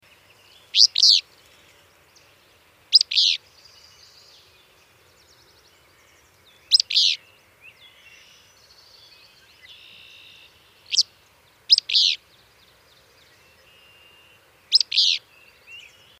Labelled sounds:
Willow Flycatcher (Empidonax traillii)
- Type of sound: song
- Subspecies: traillii
- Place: United States Foss Farm, Durham, Strafford Co., New Hampshire, United States
- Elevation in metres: 100
- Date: 2010-05-20 08:00